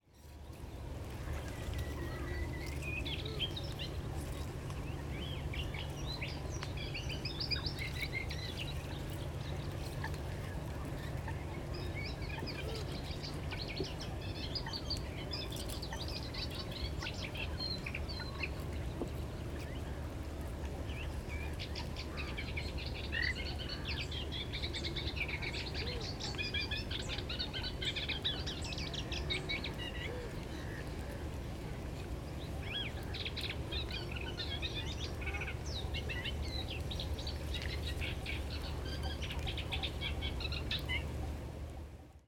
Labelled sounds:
Moustached Warbler (Acrocephalus melanopogon)
- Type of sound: song
- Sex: male
- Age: adult
- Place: Point d'observation ornithologique (near Arles), Bouches-du-Rhône, Provence-Alpes-Côte d'Azur, France
- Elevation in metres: 0
- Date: 2024-03-14 09:01